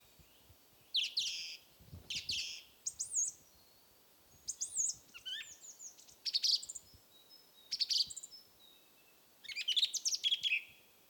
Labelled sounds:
Song Thrush (Turdus philomelos)
- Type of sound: song
- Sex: male
- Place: Baden-Württemberg (near Fellbach), Stuttgart, Baden-Württemberg, Germany
- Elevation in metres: 460
- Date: 2017-03-11 10:30